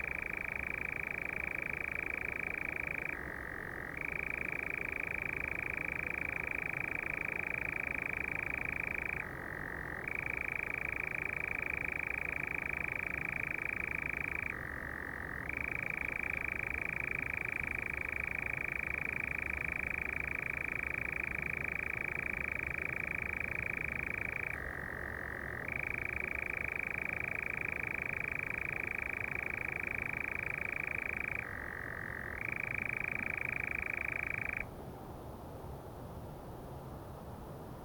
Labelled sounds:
European Nightjar (Caprimulgus europaeus)
- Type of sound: song